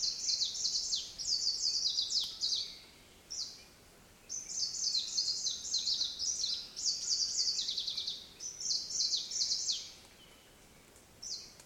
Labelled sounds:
Greenish Warbler (Phylloscopus trochiloides)
- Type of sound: song